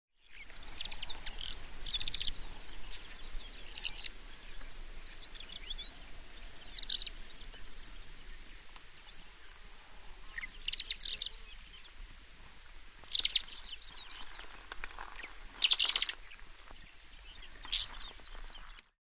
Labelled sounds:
Bimaculated Lark (Melanocorypha bimaculata)
- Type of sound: call
- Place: Almaty region, Kazakhstan
- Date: 2023-05-26 12:15